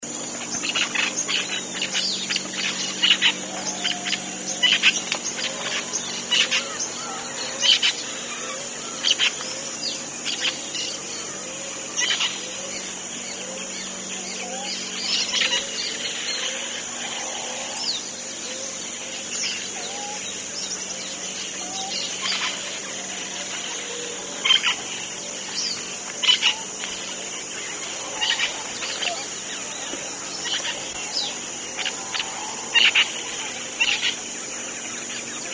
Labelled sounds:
Short-tailed Parrot (Graydidascalus brachyurus)
- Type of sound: call
- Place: Careiro da Várzea, AM. Road from ferry, Brazil
- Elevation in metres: 20
- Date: 1998-12-23 06:16
- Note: urban area - secondary scrub